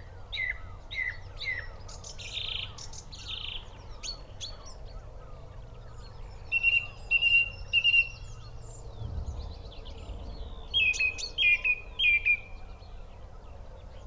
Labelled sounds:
Song Thrush (Turdus philomelos)
- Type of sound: song